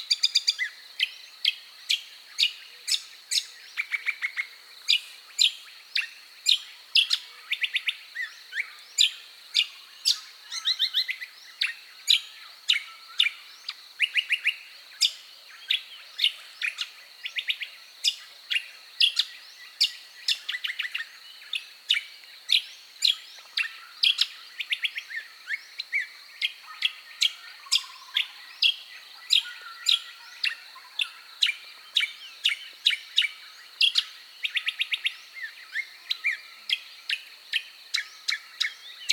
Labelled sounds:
Indonesian Honeyeater (Lichmera limbata)
- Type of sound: song